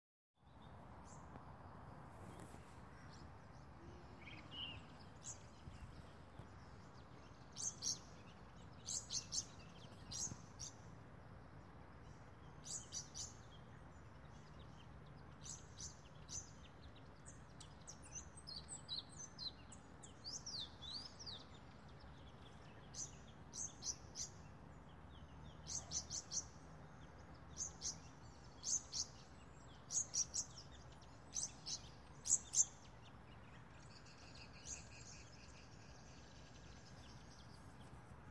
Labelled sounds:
White-eyed Slaty Flycatcher (Melaenornis fischeri)
- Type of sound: call
- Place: Nairobi, Nairobi County, Kenya
- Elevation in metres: 1800
- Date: 2017-05-01 16:05
- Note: There were a number of them all around and on a hibiscus thicket but one of those calling out was a juvenile. It had spots